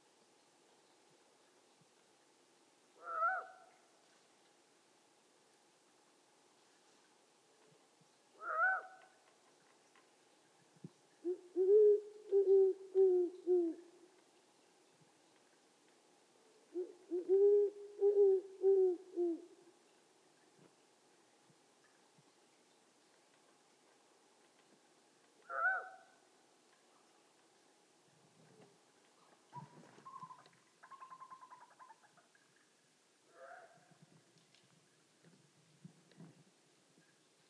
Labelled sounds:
Great Horned Owl (Bubo virginianus)